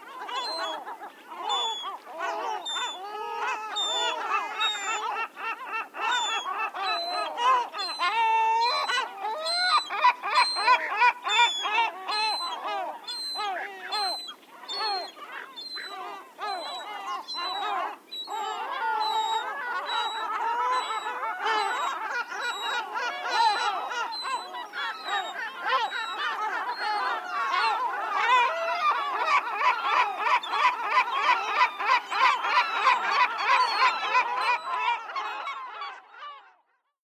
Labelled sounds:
Yellow-legged Gull (Larus michahellis)